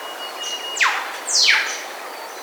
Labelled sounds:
Eastern Whipbird (Psophodes olivaceus)
- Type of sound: song
- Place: Mooloolah River NP, Sippy Downs, Queensland, Australia
- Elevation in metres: 10
- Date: 2015-07-08 07:13